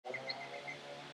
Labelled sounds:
European Green Woodpecker (Picus viridis)
- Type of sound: song
- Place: Intragna, Locarno, Ticino, Switzerland
- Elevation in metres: 240
- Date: 2017-06-16 09:00